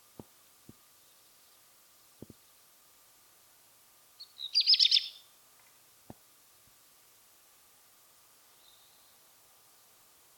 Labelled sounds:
Black Redstart (Phoenicurus ochruros)
- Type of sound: song
- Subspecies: gibraltariensis
- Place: Rodersdorf Heuschlugge, Switzerland
- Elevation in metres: 380
- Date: 2024-04-27 05:13